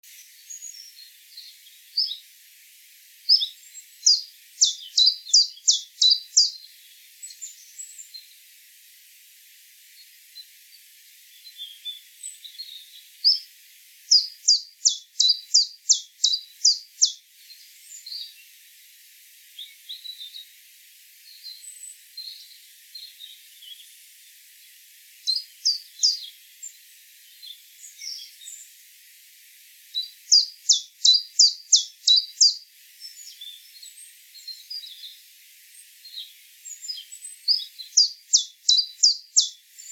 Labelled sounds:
Common Chiffchaff (Phylloscopus collybita)
- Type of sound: call, song
- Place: augsburg-siebentischwald-ehem. behringer hof, Germany
- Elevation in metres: 500
- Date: 2017-04-06 17:00
- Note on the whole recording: in mixed forest - sound was trapped ..habi:INslehe-rand